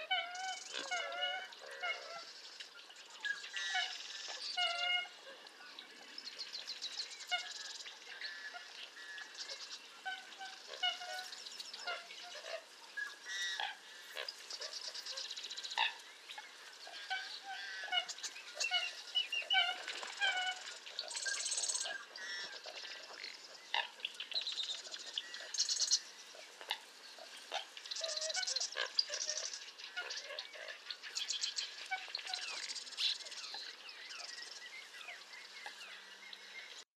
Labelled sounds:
American Coot (Fulica americana)
- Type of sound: call